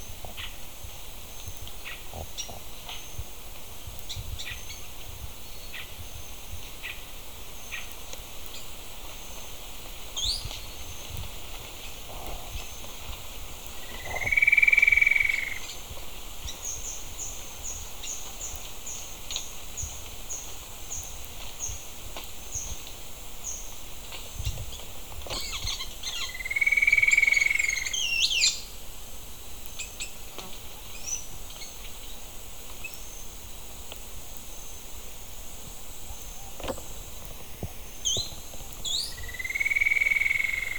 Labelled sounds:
Pink-throated Becard (Pachyramphus minor)
- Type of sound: call